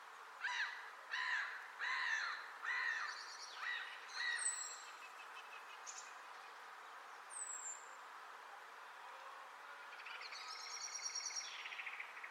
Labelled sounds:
Black-headed Gull (Chroicocephalus ridibundus)
- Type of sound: flight call
- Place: Brederolaan, Eindhoven, Noord-Brabant, Netherlands
- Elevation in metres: 20
- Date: 2022-12-23 09:06